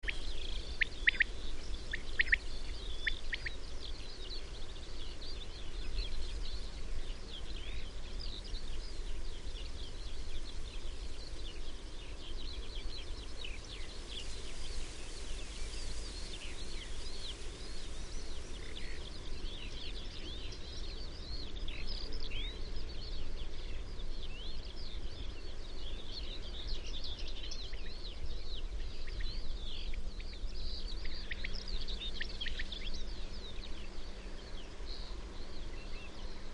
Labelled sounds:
Common Quail (Coturnix coturnix)
- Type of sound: song
- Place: Sund, Tierp, Uppsala län, Sweden
- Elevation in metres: 10
- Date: 2015-07-04 07:50